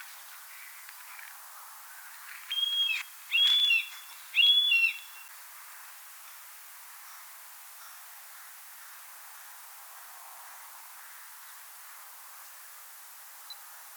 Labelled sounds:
Common Buzzard (Buteo buteo)
- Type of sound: call